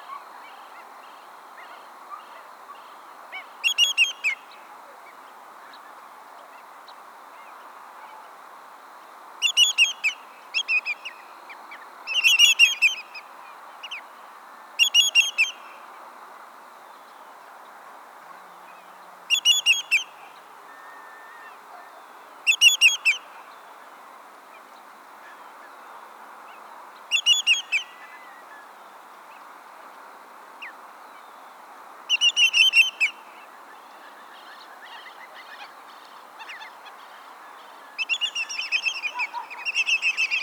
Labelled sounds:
Greater Yellowlegs (Tringa melanoleuca)